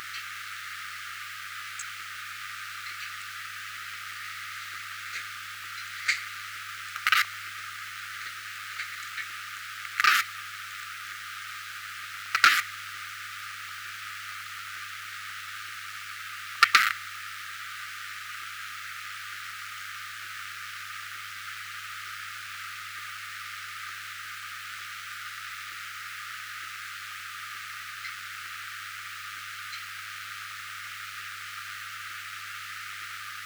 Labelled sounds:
Cyprian Plump Bush-cricket (Isophya mavromoustakisi)
- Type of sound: calling song
- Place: Lemesos, Chandria (33° 0' E, 34° 57' N), coll. K.-G. Heller, location: loc_HEL01001, Cyprus
- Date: 2001-05-13